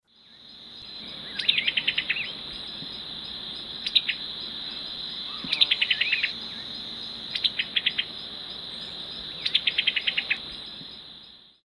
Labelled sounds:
Summer Tanager (Piranga rubra)
- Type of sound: call
- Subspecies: rubra
- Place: Loja: Zaruma-Loja road, Ecuador
- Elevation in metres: 1180